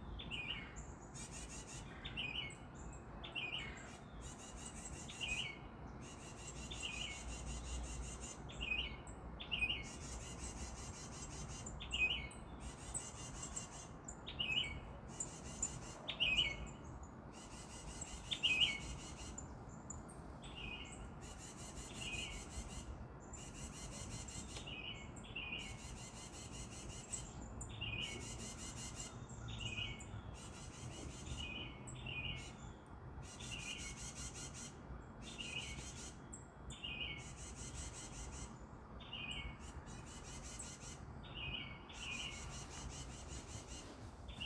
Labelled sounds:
Tufted Titmouse (Baeolophus bicolor)